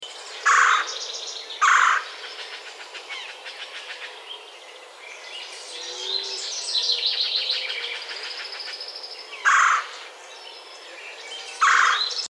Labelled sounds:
Red-bellied Woodpecker (Melanerpes carolinus)
- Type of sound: call
- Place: Tamarack Ranch SWA, Logan Co., Colorado, United States
- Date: 2007-05-25 08:30